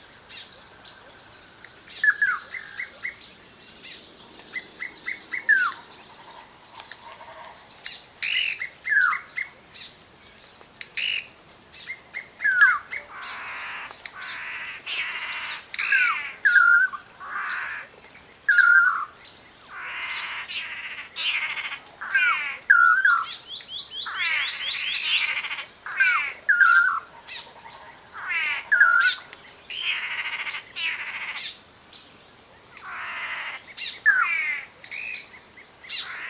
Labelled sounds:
Lance-tailed Manakin (Chiroxiphia lanceolata)